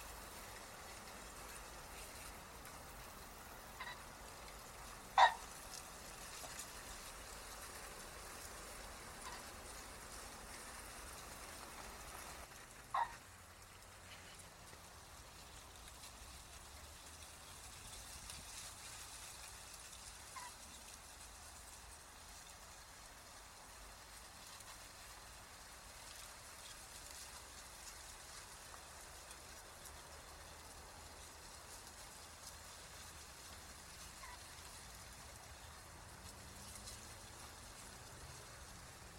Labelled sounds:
Common Pheasant (Phasianus colchicus)
- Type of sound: call